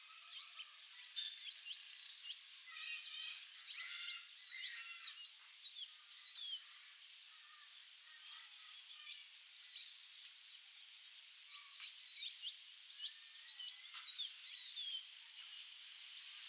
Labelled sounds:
Blue-grey Tanager (Thraupis episcopus)
- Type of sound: song
- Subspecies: caerulea
- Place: Iquitos, Maynas, Loreto, Peru
- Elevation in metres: 90
- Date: 2017-01-18 15:30